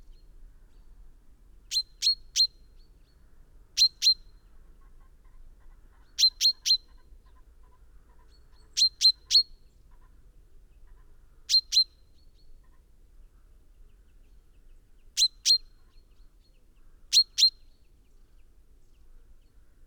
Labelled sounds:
Common Chaffinch (Fringilla coelebs)
- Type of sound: call